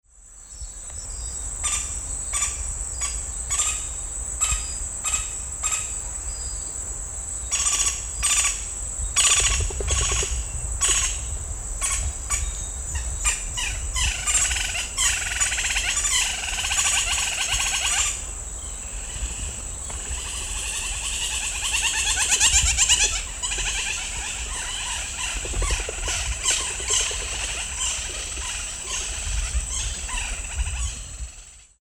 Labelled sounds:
Guayaquil Woodpecker (Campephilus gayaquilensis)
- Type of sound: alarm call, call, flight call
- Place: Esmeraldas: Gualpi de Ónzole, Río Ónzole, Ecuador